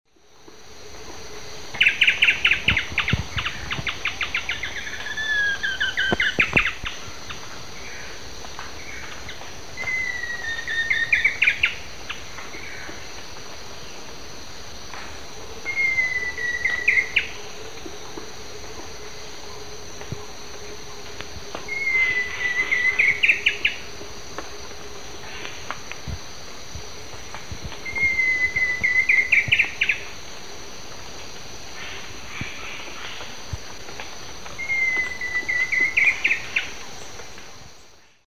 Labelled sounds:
Tschudi's Woodcreeper (Xiphorhynchus chunchotambo)
- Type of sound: song, agitated song
- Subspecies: napensis
- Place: Orellana: Laguna Añangu ('Napo Wildlife Center'), s-bank Río Napo, Ecuador
- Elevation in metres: 230